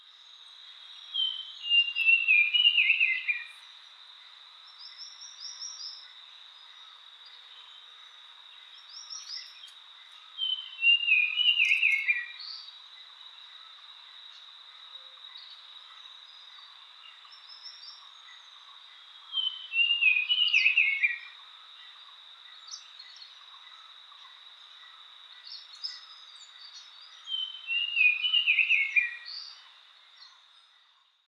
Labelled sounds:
Pale Blue Flycatcher (Cyornis unicolor)
- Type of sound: song
- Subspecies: unicolor
- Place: Nam Kat Yorla Pa (waterfall road), Oudomxay, Laos
- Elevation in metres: 900
- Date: 2023-03-31 10:00
- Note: In forest, singing probably from mid-storey; initially thought to be perhaps Silver-eared but now confirmed as Pale Blue Flycatcher, which was found to be fairly common here